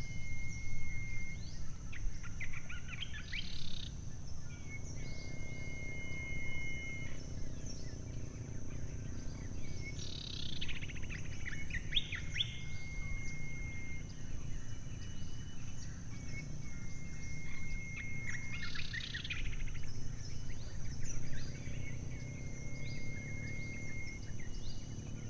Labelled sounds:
Common Iora (Aegithina tiphia)
- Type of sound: song